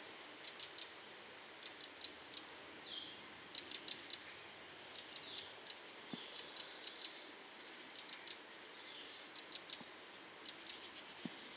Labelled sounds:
Eurasian Wren (Troglodytes troglodytes)
- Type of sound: alarm call
- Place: Lindre-Basse, Moselle, Grand Est, France
- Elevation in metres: 220
- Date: 2018-09-15 15:00